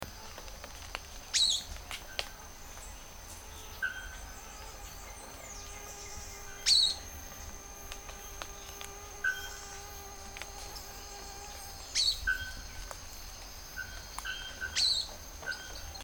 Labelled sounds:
Restinga Tyrannulet (Phylloscartes kronei)
- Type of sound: call
- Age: adult
- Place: RPPN Volta Velha - Sede, Brazil
- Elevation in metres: 10
- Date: 2021-01-11 07:30